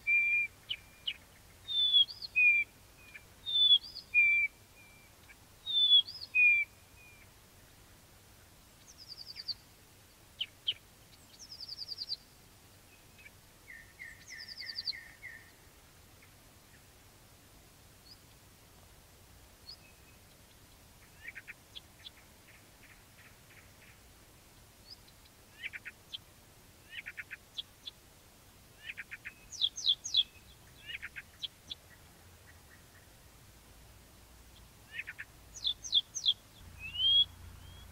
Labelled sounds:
Blyth's Reed Warbler (Acrocephalus dumetorum)